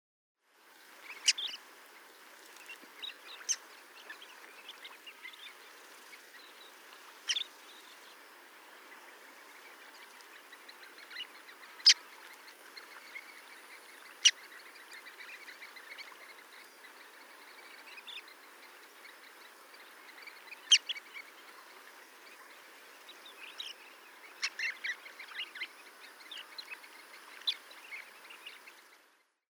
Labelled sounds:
Least Sandpiper (Calidris minutilla)
- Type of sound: call
- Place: Biolab Road, Canaveral National Seashore, Brevard County, Florida, United States
- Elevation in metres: 0
- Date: 2013-07-18 10:18
- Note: call came from a bird among a spread out feeding flock of mostly Least Sandpipers